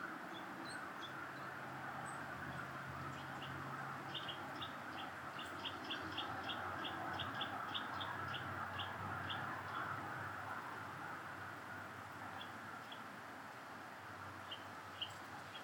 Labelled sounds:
Eurasian Nuthatch (Sitta europaea)
- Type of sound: call, flight call
- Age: adult
- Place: Bobingen / Schwettinger -in Bayern, Germany
- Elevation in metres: 516
- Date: 2019-09-30